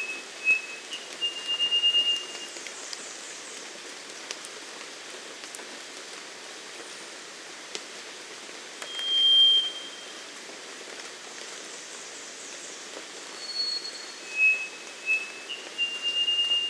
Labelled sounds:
Rufous-throated Solitaire (Myadestes genibarbis)
- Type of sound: song